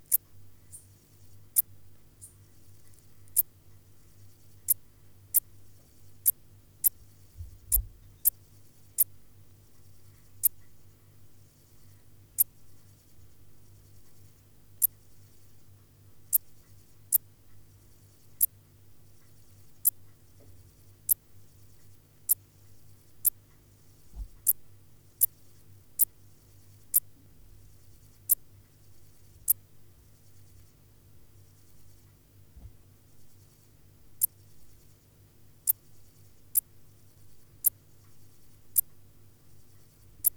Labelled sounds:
Cyclades Marbled Bush-cricket (Eupholidoptera kykladica)
- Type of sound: calling song